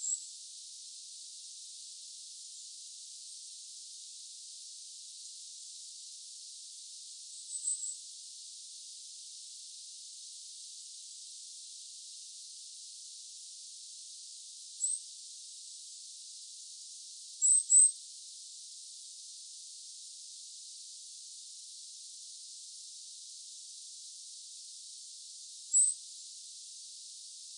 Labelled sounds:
Goldcrest (Regulus regulus)
- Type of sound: call